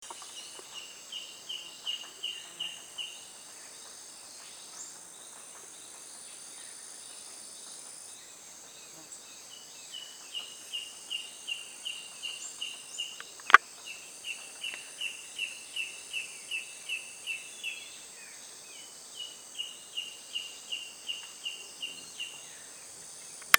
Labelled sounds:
Bamboo Antshrike (Cymbilaimus sanctaemariae)
- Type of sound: song
- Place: Manoel Urbano, Rio Purus, Seringal Oiapoque, Brazil
- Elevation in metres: 200
- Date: 2014-09-30 16:02